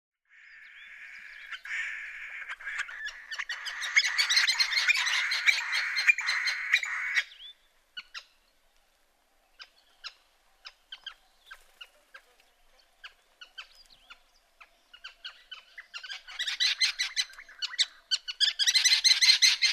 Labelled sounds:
Brown Babbler (Turdoides plebejus)